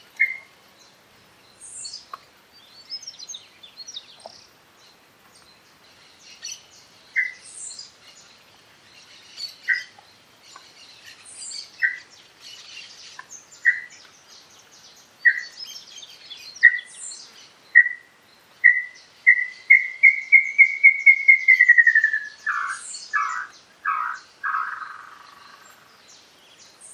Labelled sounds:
Small-billed Tinamou (Crypturellus parvirostris)
- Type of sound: call, song
- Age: adult
- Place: Taquaral de Goiás, Taquaral de Goiás, Goiás, Brazil
- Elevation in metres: 750
- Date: 2022-03-03 11:12